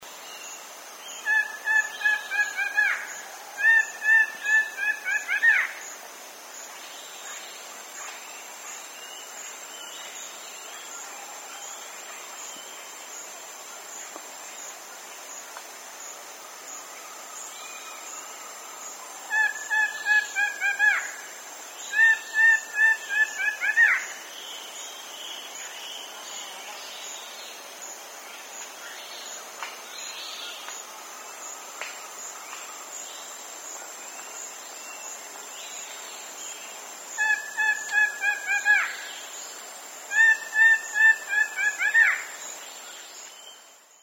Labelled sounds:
Mouse-colored Antshrike (Thamnophilus murinus)
- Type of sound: song
- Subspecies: murinus
- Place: São Gabriel da Cachoeira, Amazonas, Brazil
- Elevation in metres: 70
- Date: 1998-12-19 08:50